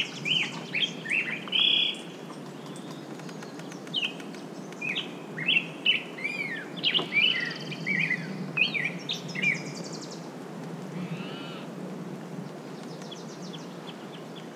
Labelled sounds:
Black-headed Grosbeak (Pheucticus melanocephalus)
- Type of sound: song